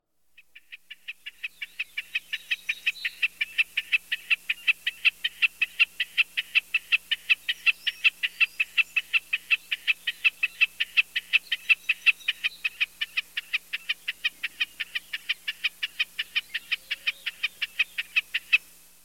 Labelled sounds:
Wilson's Snipe (Gallinago delicata)
- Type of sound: call
- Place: Okanagan-Similkameen D (near Cawston), Okanagan-Similkameen, British Columbia, Canada
- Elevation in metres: 700
- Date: 1987-06-06 08:00